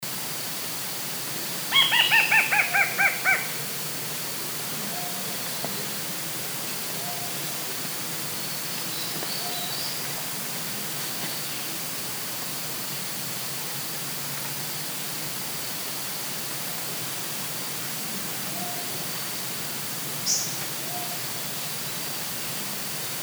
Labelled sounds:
Spot-tailed Sparrowhawk (Accipiter trinotatus)
- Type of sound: song
- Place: Gunung Ambang, Sulawesi, Indonesia
- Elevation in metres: 1300
- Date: 2014-08-18 06:45